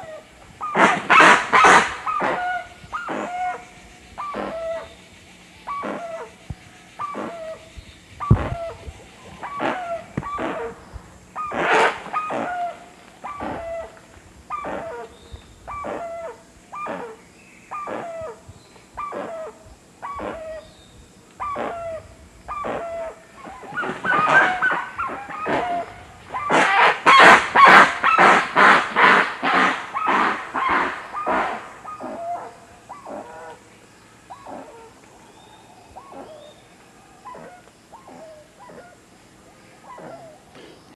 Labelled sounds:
Spix's Guan (Penelope jacquacu)
- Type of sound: call